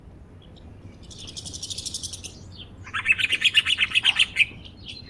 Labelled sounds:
Rosy Starling (Pastor roseus)
- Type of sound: song
- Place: Valensole, Alpes-de-Haute-Provence, Provence-Alpes-Côte d'Azur, France
- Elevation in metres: 600
- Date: 2020-06-16 10:30